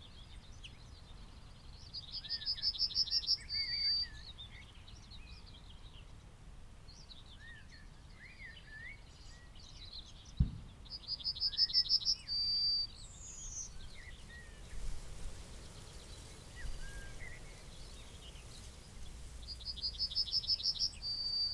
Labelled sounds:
Common Whitethroat (Curruca communis)
- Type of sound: song